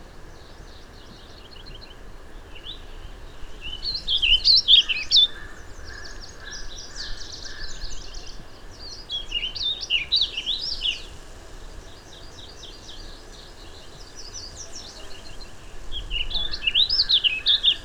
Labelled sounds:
Warbling Vireo (Vireo gilvus)
- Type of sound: song